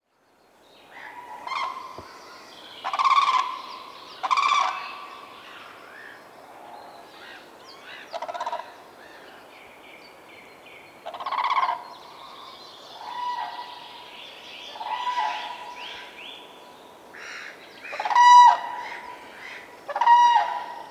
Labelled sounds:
Common Crane (Grus grus)
- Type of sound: flight call
- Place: Östersundom, Helsinki, Uusimaa, Finland
- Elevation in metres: 0
- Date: 2021-04-22 08:10